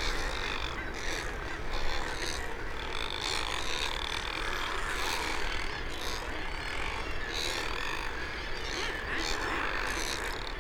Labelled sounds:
Razorbill (Alca torda)
- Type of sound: call